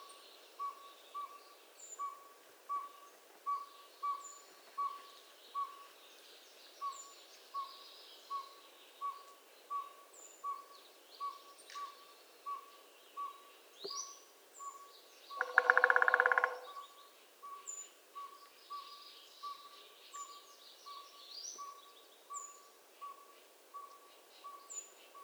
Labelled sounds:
Mountain Pygmy Owl (Glaucidium gnoma)
- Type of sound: call